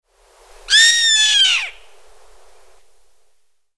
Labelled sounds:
Chimango Caracara (Milvago chimango)
- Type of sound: call
- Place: PN Lanin-Laguna Verde, Neuquen, Argentina
- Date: 2002-01-26